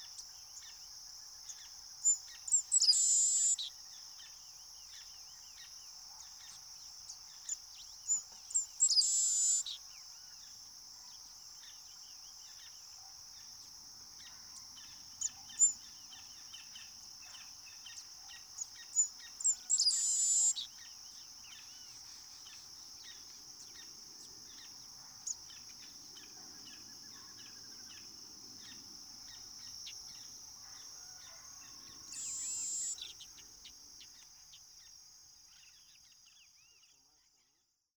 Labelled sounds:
White-browed Blackbird (Leistes superciliaris)
- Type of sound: song